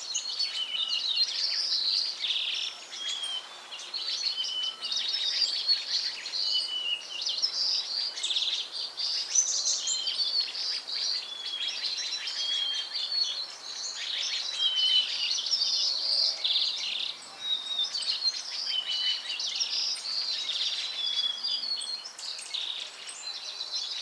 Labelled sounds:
White-crowned Sparrow (Zonotrichia leucophrys)
- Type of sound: song